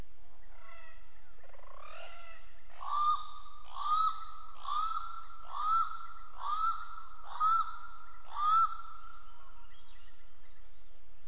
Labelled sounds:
Channel-billed Cuckoo (Scythrops novaehollandiae)
- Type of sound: song
- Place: K10, Kakadu, West Arnhem Shire, Northern Territory, Australia
- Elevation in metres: 40
- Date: 2018-05-02 06:50
- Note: Single harsh song